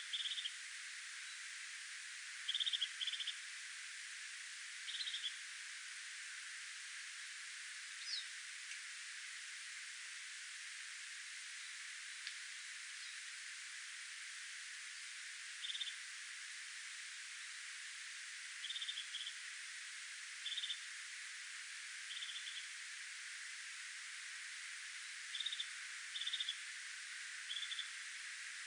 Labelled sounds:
European Crested Tit (Lophophanes cristatus)